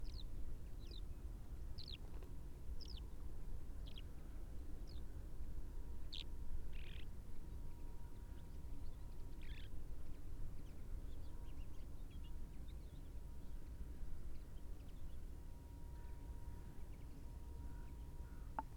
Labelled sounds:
Eurasian Skylark (Alauda arvensis)
- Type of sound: call, flight call
- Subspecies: arvensis
- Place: Ryedale District, (near Helperthorpe), North Yorkshire, England, United Kingdom
- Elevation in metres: 80
- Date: 2019-09-27 08:18